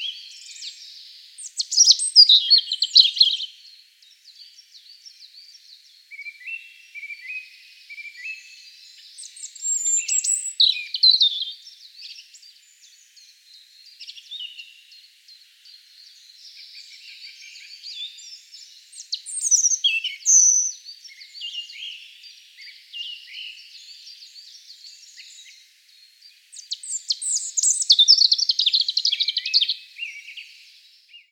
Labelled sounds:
European Robin (Erithacus rubecula)
- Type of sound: song